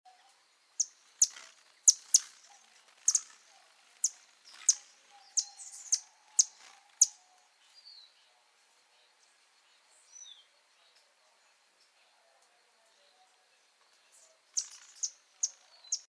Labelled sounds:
Rivoli's Hummingbird (Eugenes fulgens)
- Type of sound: call
- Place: Portal, Arizona, United States
- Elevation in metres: 1400
- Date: 2012-08-27 18:15
- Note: series of calls in flight